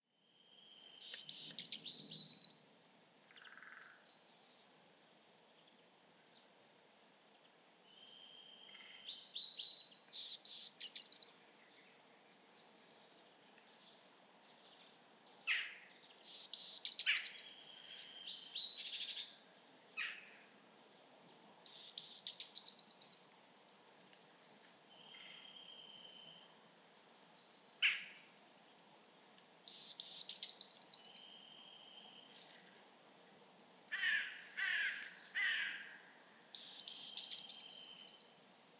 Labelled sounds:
Eurasian Blue Tit (Cyanistes caeruleus)
- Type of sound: song
- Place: Baggböle, Umeå, Västerbottens län, Sweden
- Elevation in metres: 10
- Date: 2022-01-31 09:00